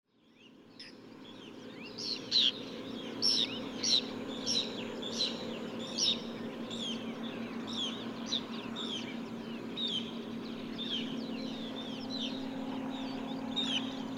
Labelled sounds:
Whiskered Tern (Chlidonias hybrida)
- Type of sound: call
- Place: Delta de l'Ebre, Tarragona, Catalonia, Spain
- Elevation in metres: 0
- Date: 2016-09-15 19:00